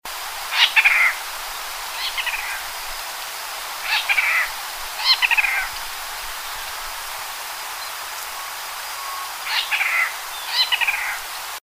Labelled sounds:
Squirrel Cuckoo (Piaya cayana)
- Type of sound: song
- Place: Trairi, Trairi, Ceara, Brazil
- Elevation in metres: 70
- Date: 2013-01-15 09:30